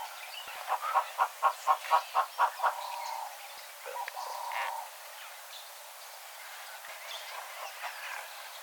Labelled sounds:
Von der Decken's Hornbill (Tockus deckeni)
- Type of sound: call
- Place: Babati, Manyara Region, Tanzania
- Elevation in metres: 1000
- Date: 2018-06-13 15:30